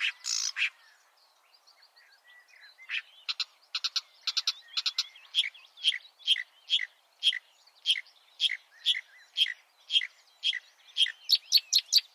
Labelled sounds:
Marsh Warbler (Acrocephalus palustris)
- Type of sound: song